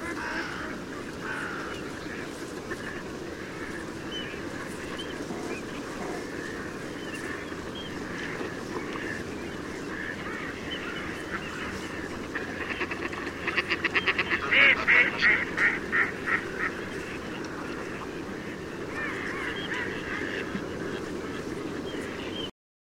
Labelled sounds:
Mallard (Anas platyrhynchos)
- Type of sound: call